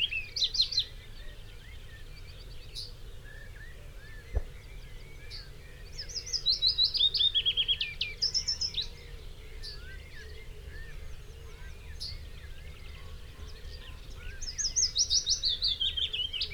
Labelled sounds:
Willow Warbler (Phylloscopus trochilus)
- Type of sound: song